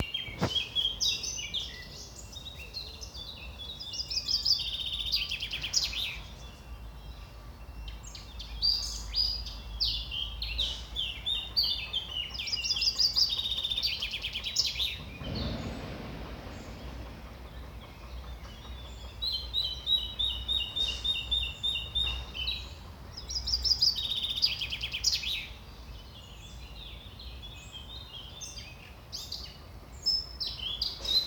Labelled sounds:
Common Chaffinch (Fringilla coelebs)
- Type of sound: song
- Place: Baden-Württemberg (near Freiburg im Breisgau), Freiburg, Baden-Württemberg, Germany
- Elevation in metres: 240
- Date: 2017-06-02 07:18
- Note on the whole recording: Bird sitting in the canopy; Also Eurasian Blackcap